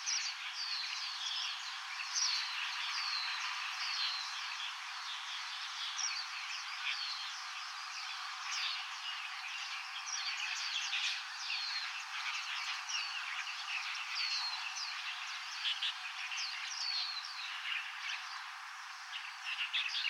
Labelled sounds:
Light-vented Bulbul (Pycnonotus sinensis)